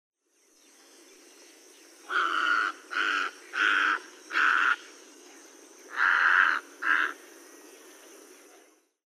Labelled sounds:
Little Blue Heron (Egretta caerulea)
- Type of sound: flight call
- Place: Orlando Wetlands, Christmas, Orange County, Florida, United States
- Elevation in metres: 0
- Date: 2013-07-25 07:29